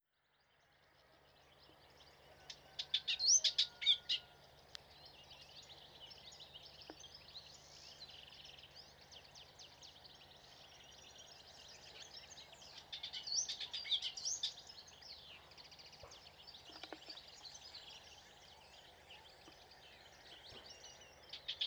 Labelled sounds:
Western Olivaceous Warbler (Iduna opaca)
- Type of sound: song
- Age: adult
- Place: Bajo Guadalquivir (near Utrera), Seville, Andalusia, Spain
- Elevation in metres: 30
- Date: 2023-06-15 07:30